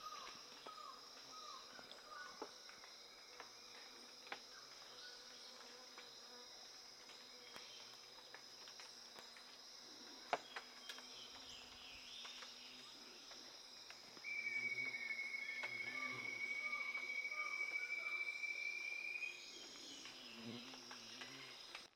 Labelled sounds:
Rufous-capped Antthrush (Formicarius colma)
- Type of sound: song